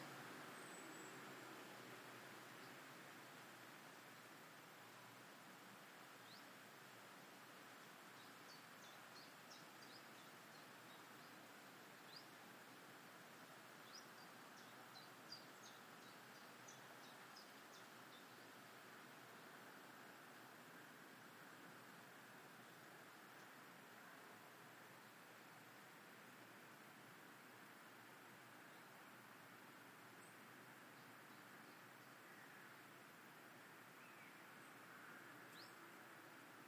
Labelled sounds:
Common Chiffchaff (Phylloscopus collybita)